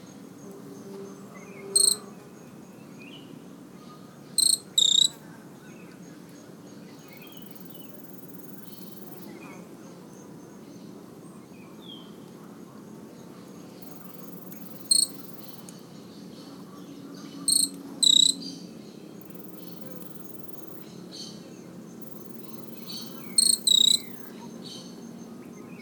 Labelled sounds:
Short-tailed Pygmy Tyrant (Myiornis ecaudatus)
- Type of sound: call
- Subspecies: ecaudatus
- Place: Waqanki Lodge, Peru
- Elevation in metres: 1000
- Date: 2022-11-12 08:00